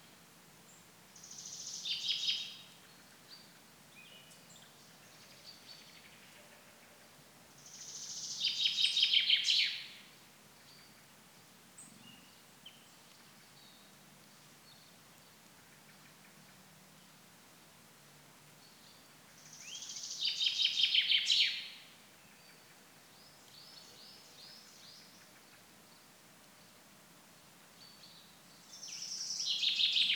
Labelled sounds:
Common Chaffinch (Fringilla coelebs)